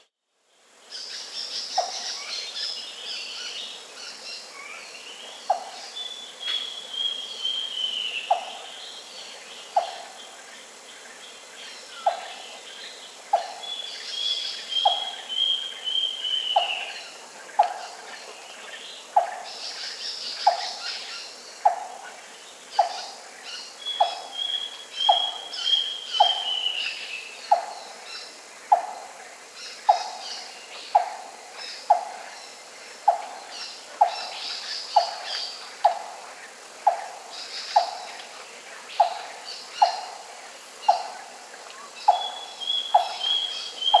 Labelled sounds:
Red-throated Barbet (Psilopogon mystacophanos)
- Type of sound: call
- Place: Trail to Krung Ching Waterfall, Khao Luang National Park, Thailand
- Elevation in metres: 300
- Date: 2016-04-20 08:30